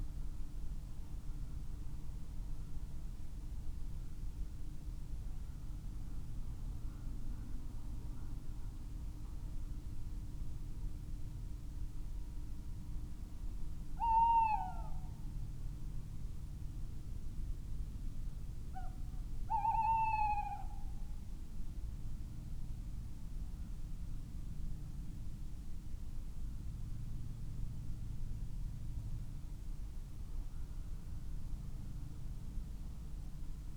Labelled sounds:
Tawny Owl (Strix aluco)